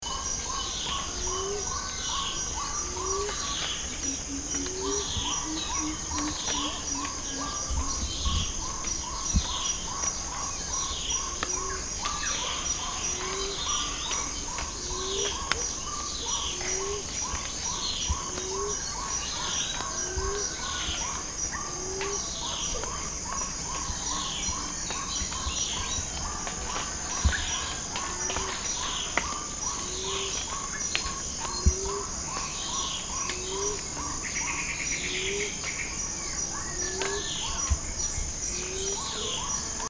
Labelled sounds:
Common Emerald Dove (Chalcophaps indica)
- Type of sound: song
- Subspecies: indica
- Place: Kinabatangan District (near Kinabatangan), Bahagian Sandakan, Sabah, Malaysia
- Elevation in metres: 10
- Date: 2022-05-28 06:00